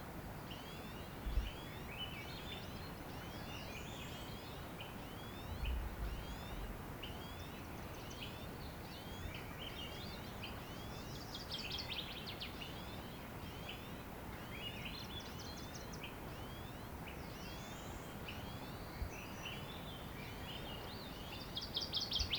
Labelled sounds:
Pine Siskin (Spinus pinus)
- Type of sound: call